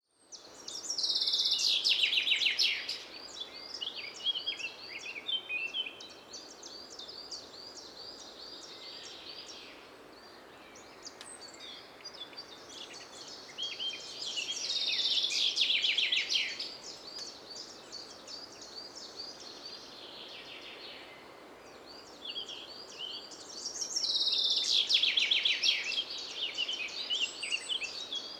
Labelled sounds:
Common Chaffinch (Fringilla coelebs)
- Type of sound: song
- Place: Krainya Martynka, Irshavs'kyi district, Zakarpattia Oblast, Ukraine
- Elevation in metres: 850
- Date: 2023-05-02 07:40